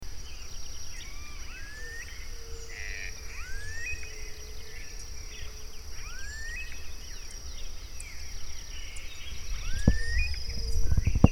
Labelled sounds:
Smooth-billed Ani (Crotophaga ani)
- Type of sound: song
- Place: Forestal Belga (Cruce Caballero), San Pedro, Misiones, Argentina
- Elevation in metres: 420
- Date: 2019-10-21 10:00
- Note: BLL537-14 "AVES ARGENTINAS/AOP Inventario Fauna"